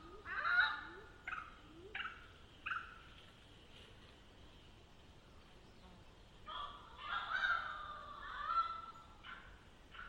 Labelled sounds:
Orange-footed Scrubfowl (Megapodius reinwardt)
- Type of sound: call